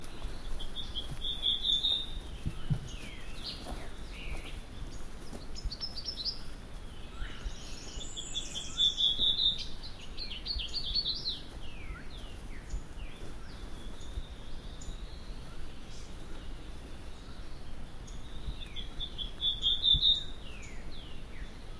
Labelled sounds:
Grey-and-gold Warbler (Myiothlypis fraseri)
- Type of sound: song
- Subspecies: fraseri
- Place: Reserva Jorupe, tralls north of Urraca Lodge, Macara, Loja, Ecuador
- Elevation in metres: 700
- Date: 2020-02-09 09:15